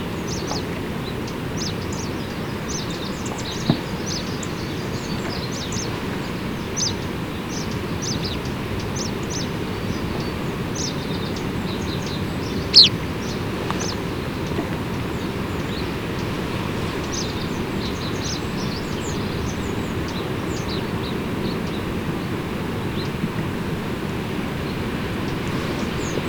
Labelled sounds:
Pallas's Reed Bunting (Emberiza pallasi)
- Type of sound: call
- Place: Baikal Ringing Station, Tankhoy, Irkutsk, Russian Federation
- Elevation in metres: 440
- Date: 2018-05-18 07:45
- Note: Volume increase and high pass using Audacity. To my ears it is rather similar to a call from Richrd's pipit!